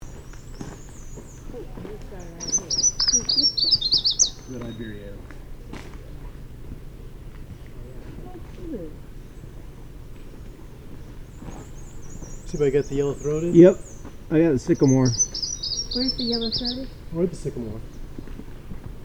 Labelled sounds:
Yellow-throated Warbler (Setophaga dominica)
- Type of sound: song
- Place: Missouri (near Cassville), Barry County, Missouri, United States
- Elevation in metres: 340
- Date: 2017-05-08 13:32
- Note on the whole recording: In the background of the recording you can hear birders of the Audubon Society of Missouri enjoying the Yellow-throated Warber. Both birds and birders are entertaining. Near a riparian / small creek at Roaring River State Park. Deciduous woods